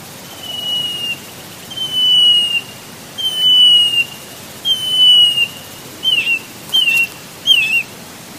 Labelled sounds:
Black-eared Cuckoo (Chrysococcyx osculans)
- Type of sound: call
- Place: West Macdonnell National Park (Cassia Hill), Northern Territory, Australia
- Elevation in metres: 600
- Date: 2014-04-18 09:00
- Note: Single bird calling from dead tree